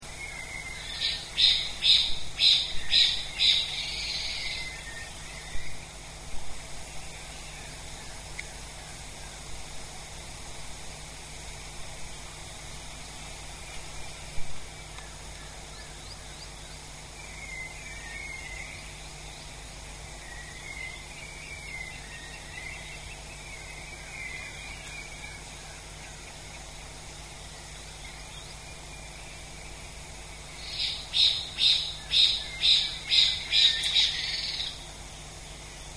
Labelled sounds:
Pale-browed Treehunter (Cichlocolaptes leucophrus)
- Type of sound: song
- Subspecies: holti
- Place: Parque do Zizo, Sao Paulo State, Brazil
- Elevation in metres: 630
- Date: 2005-11-28 7:40